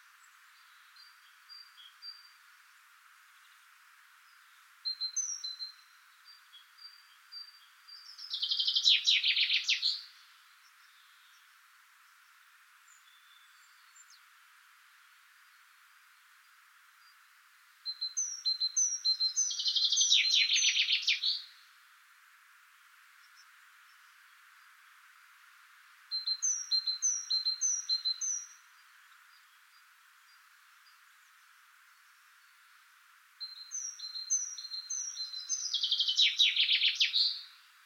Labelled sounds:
Common Chaffinch (Fringilla coelebs)
- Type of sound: song